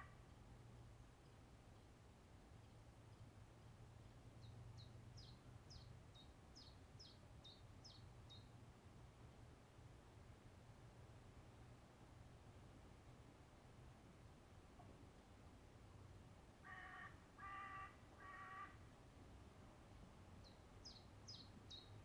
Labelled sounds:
Carrion Crow (Corvus corone)
- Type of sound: call